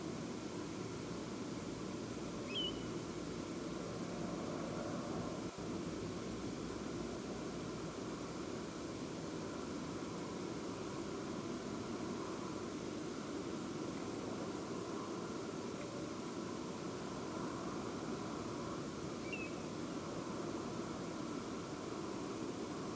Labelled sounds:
European Golden Plover (Pluvialis apricaria)
- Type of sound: nocturnal flight call
- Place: La Chapelle-Vendômoise, Loir-et-Cher, Centre-Val de Loire, France
- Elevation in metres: 120
- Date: 2021-02-27 06:00